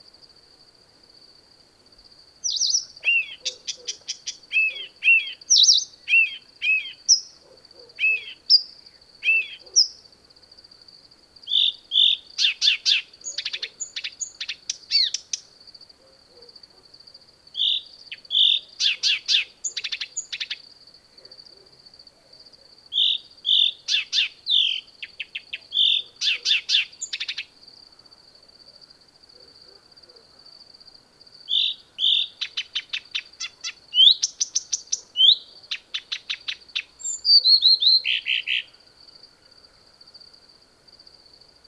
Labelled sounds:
Blyth's Reed Warbler (Acrocephalus dumetorum)
- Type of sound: song